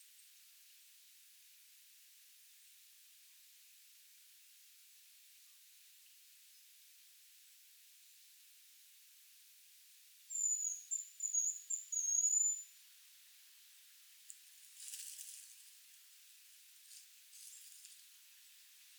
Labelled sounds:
Hazel Grouse (Tetrastes bonasia)
- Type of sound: song